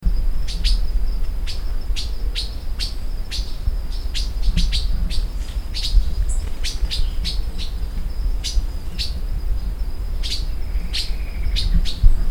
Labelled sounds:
Silver-beaked Tanager (Ramphocelus carbo)
- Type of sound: song
- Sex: female, male
- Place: Araraquara, São Paulo, Brazil
- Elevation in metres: 700
- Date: 2012-06-18 07:00
- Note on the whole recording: FNJV 29901 - Casa da Floresta